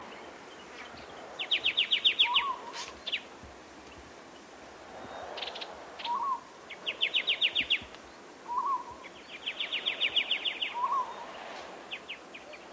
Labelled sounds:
White-shouldered Triller (Lalage sueurii)
- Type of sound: song
- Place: Daudere, Lautem, East Timor
- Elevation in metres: 5
- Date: 2006-04-23 09:00
- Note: Common savanna bird on Timor